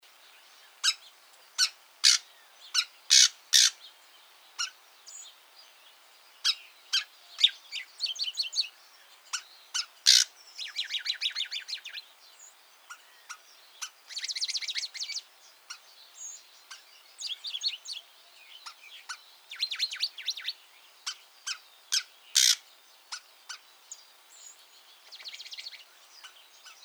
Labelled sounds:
Canyon Towhee (Melozone fusca)
- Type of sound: call, song
- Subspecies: mesoleuca
- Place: Portal, Arizona, United States
- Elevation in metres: 1400
- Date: 2009-05-29 09:53